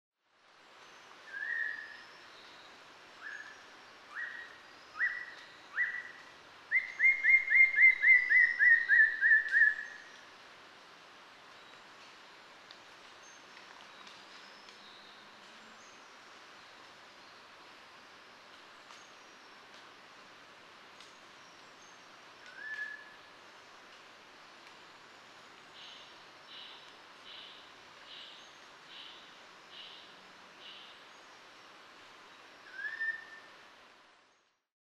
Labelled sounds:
Chestnut-hooded Laughingthrush (Pterorhinus treacheri)
- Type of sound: song
- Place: Mount Kinabalu lower slopes, Bukit Ular trail, Sabah, Borneo, Malaysia
- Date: 2017-02-05 10:00